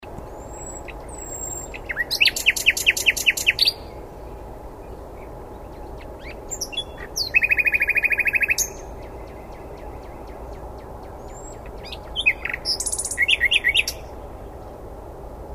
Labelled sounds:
Common Nightingale (Luscinia megarhynchos)
- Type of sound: song
- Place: Lampertheim, Hessen, Germany
- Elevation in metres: 90
- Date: 2011-04-21 01:44